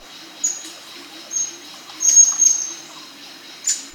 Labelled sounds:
Long-tailed Sibia (Heterophasia picaoides)
- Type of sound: call, song
- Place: Fraser's Hill, Pahang, Malaysia
- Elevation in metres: 1200
- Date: 2012-10-26 08:30